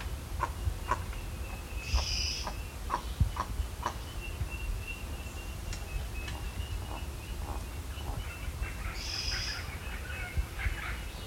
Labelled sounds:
White-throated Toucanet (Aulacorhynchus albivitta)
- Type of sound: song